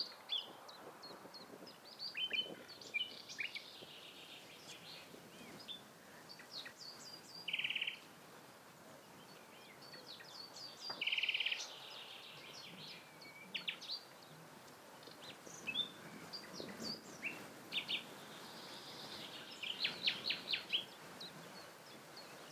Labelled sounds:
Common Nightingale (Luscinia megarhynchos)
- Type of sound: song